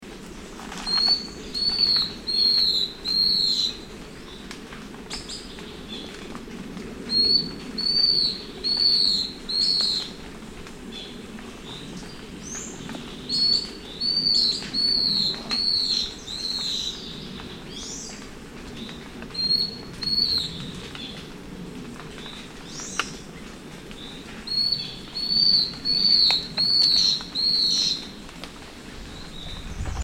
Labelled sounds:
Scaled Antbird (Drymophila squamata)
- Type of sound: song
- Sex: male
- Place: Ibirapitanga, Ibirapitanga, Bahia, Brazil
- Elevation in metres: 110
- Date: 2015-10-30 07:30